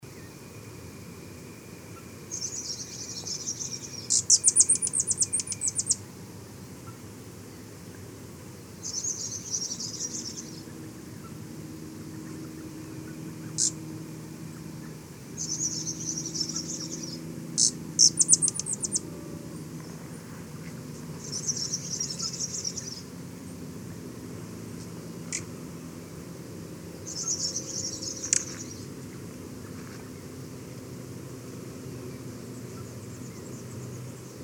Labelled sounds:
Tyrian Metaltail (Metallura tyrianthina)
- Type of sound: song
- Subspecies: quitensis
- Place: Pichincha: Pasochoa, Ecuador
- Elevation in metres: 3300
- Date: 1993-01-27 8:40